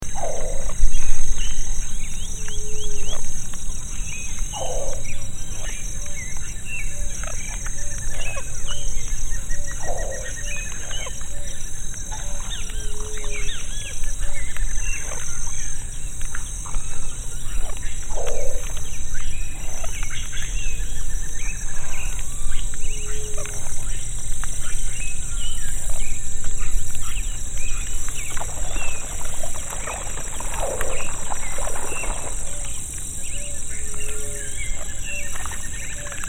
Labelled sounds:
Striated Heron (Butorides striata)
- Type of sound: song
- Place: Reserva Ecológica de Guapi Açu (REGUA), RJ, Brazil
- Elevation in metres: 30
- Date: 2014-09-19 06:46
- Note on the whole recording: Extended cut of bird singing typical song (guttural groans) from opposite bank of a wetland pond. Signal amplified a few dB, and midrange insect noise between 4 and 6kHz filtered out